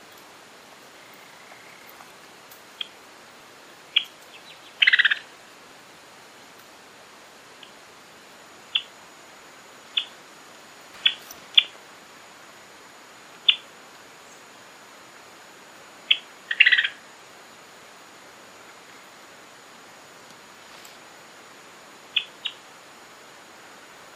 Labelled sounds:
Rusty-fronted Tody-Flycatcher (Poecilotriccus latirostris)
- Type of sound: call, song
- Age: adult
- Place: Santa Rita do Novo Destino, Goiás, Chácara Jayrson, Brazil
- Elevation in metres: 500
- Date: 2022-04-28 6:32